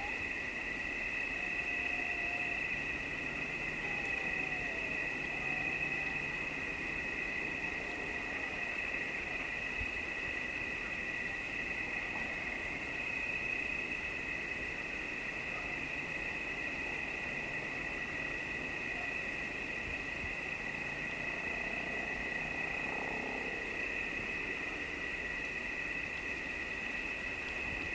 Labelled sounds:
Fea's Petrel (Pterodroma feae)